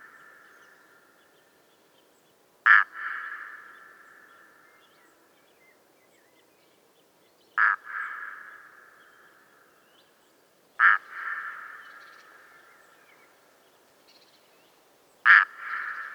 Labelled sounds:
Red-throated Loon (Gavia stellata)
- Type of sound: alarm call